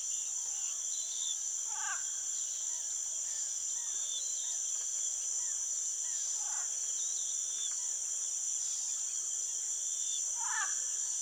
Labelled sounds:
Yellow-headed Amazon (Amazona oratrix)